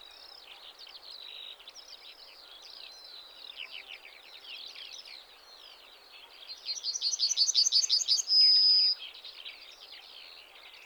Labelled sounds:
Yellowhammer (Emberiza citrinella)
- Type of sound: song